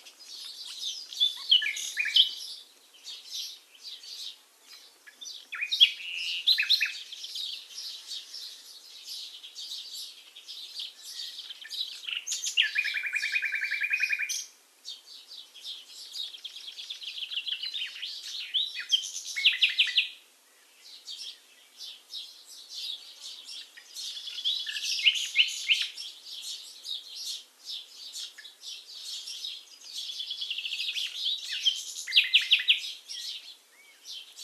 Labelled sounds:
House Sparrow (Passer domesticus)